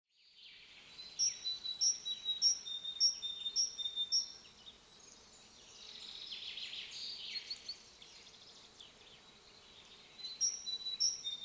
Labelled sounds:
Great Tit (Parus major)
- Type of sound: song
- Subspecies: intermedius
- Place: Darkesh, Maneh Va Samalqan, North Khorasan Province, Iran
- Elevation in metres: 1800
- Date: 2022-04-30 08:20